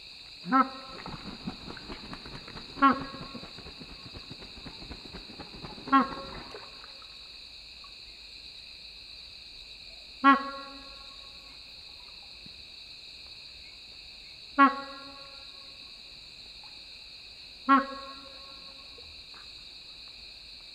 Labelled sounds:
Magpie Goose (Anseranas semipalmata)
- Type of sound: call